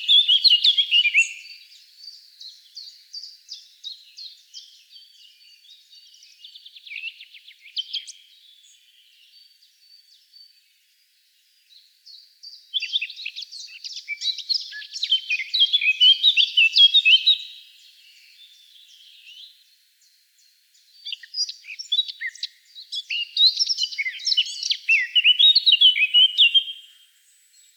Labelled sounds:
Eurasian Blackcap (Sylvia atricapilla)
- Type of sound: song